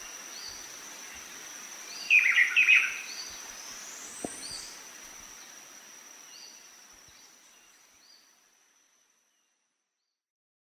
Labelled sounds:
Blue Manakin (Chiroxiphia caudata)
- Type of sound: begging call